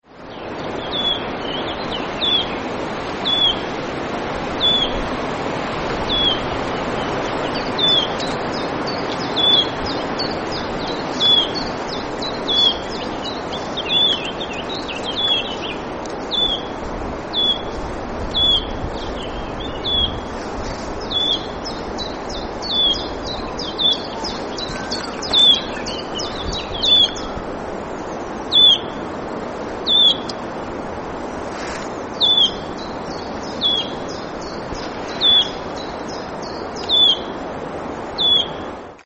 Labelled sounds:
Wood Warbler (Phylloscopus sibilatrix)
- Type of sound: call
- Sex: male
- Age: adult
- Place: Puttenham Common, United Kingdom
- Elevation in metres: 90
- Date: 2021-04-25 13:20